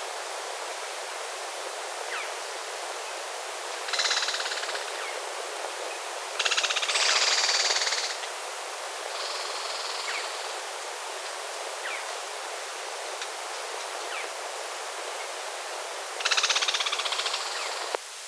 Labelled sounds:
East Amazonian Fire-eye (Pyriglena leuconota)
- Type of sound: call